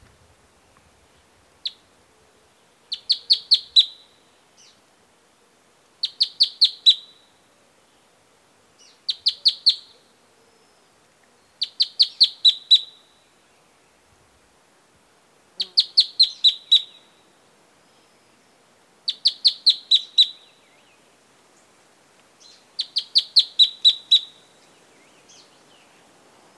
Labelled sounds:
Chaco Earthcreeper (Tarphonomus certhioides)
- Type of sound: call
- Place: Blumental, Teniente Primero Manuel Irala Fernández, Presidente Hayes, Paraguay
- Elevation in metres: 110
- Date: 2014-09-21 08:30